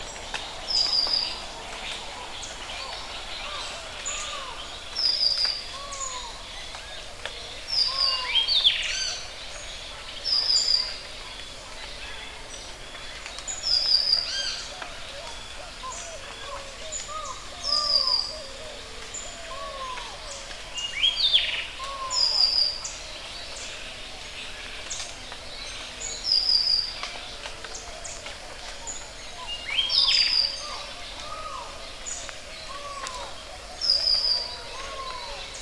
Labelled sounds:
West Mexican Euphonia (Euphonia godmani)
- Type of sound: call
- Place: Singayta, San Blas, Nayarit, Mexico
- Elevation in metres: 50
- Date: 2002-03-31 06:00
- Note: ID certainty 90%. (Archiv. tape 144 side B track 15 seq. B)